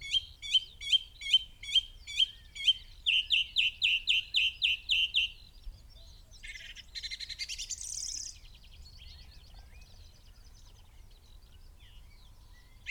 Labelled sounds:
Song Thrush (Turdus philomelos)
- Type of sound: song